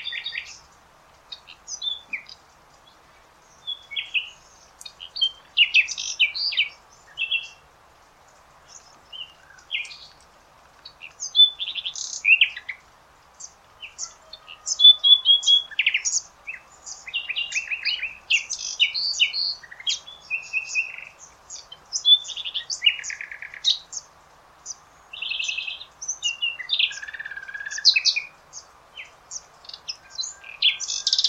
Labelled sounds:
Common Nightingale (Luscinia megarhynchos)
- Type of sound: song